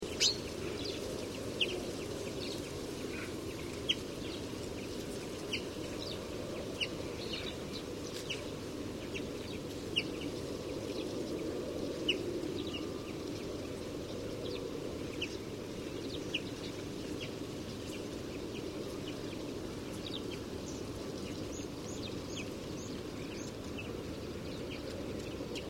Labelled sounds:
Common Chaffinch (Fringilla coelebs)
- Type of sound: call, flight call
- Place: Noguera (near Bellcaire d'Urgell), Lleida, Catalonia, Spain
- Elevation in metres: 220
- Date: 2021-12-11 10:30